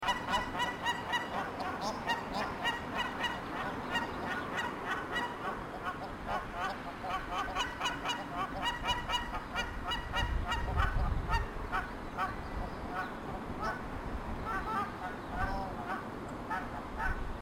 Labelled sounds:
Paradise Shelduck (Tadorna variegata)
- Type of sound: call
- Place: Christchurch, Christchurch City, Canterbury, New Zealand
- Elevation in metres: 10
- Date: 2014-10-05 10:00
- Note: A pair of birds calling in a park